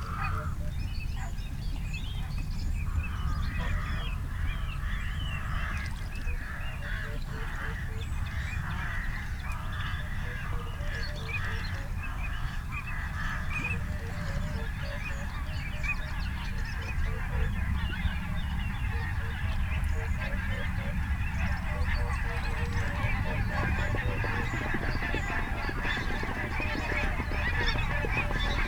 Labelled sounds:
Song Thrush (Turdus philomelos)
- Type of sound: song